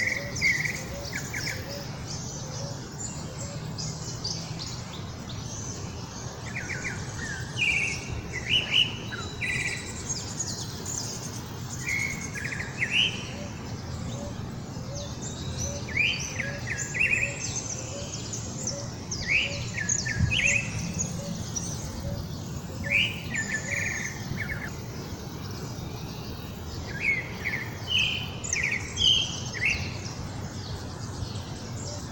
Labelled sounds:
Tropical Mockingbird (Mimus gilvus)
- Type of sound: song